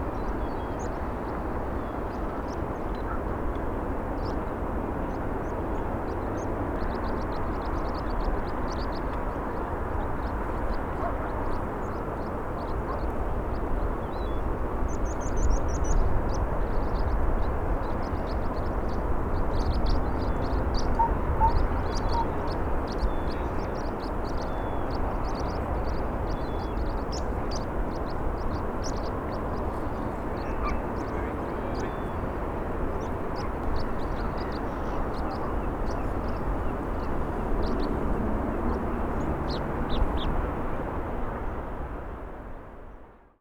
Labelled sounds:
Richard's Pipit (Anthus richardi)
- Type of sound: flight call